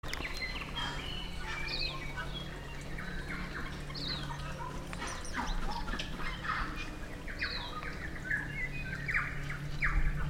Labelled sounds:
New Zealand Bellbird (Anthornis melanura)
- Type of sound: song
- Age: adult
- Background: Tui (Prosthemadera novaeseelandiae)
- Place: Wainui Bay, Golden Bay, Tasman District, Tasman, New Zealand
- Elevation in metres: 300
- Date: 2015-07-14 12:00
- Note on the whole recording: Recorded near the top of the Totaranui Road from Wainui Bay over to Totaranui